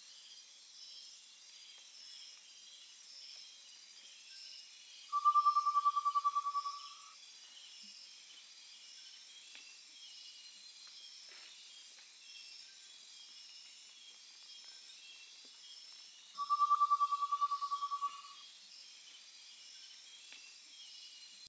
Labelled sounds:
Amazonian Pygmy Owl (Glaucidium hardyi)
- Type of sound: song